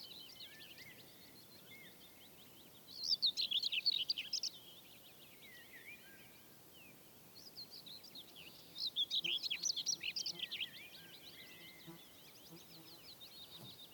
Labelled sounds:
Common Whitethroat (Curruca communis)
- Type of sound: song